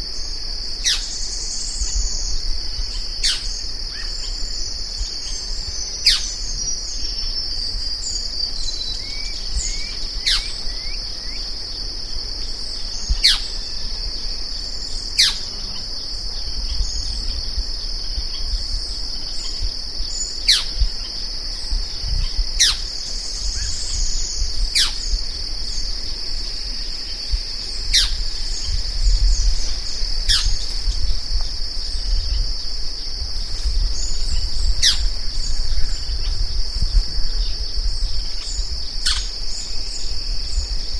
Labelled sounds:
Canebrake Groundcreeper (Clibanornis dendrocolaptoides)
- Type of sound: call